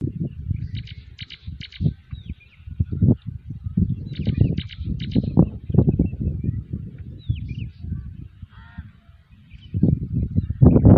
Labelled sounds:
Grey-backed Camaroptera (Camaroptera brevicaudata)
- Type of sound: call
- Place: Oldonyosambu, Arusha, Tanzania
- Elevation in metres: 1800
- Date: 2020-12-17 8:35